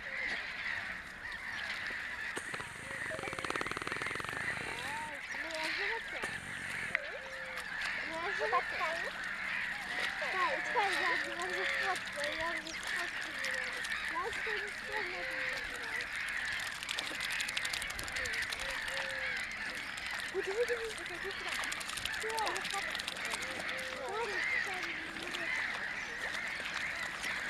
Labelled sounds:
Black-headed Gull (Chroicocephalus ridibundus)
- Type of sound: call